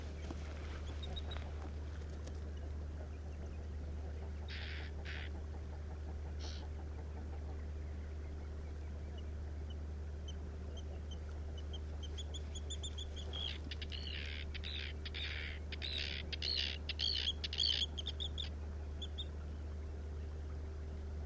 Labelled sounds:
Arctic Tern (Sterna paradisaea)
- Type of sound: call, flight call
- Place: Ny-Ålesund, Svalbard, Norway
- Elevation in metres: 10
- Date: 2014-07-07 21:00
- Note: Zoom H6 Telinga stereo Breeding birds